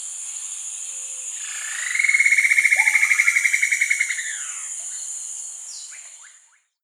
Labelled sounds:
Cinnamon-throated Woodcreeper (Dendrexetastes rufigula)
- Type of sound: song
- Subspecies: devillei
- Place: Sani Lodge, Sucumbíos, Ecuador
- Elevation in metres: 240
- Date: 2019-05-24 14:30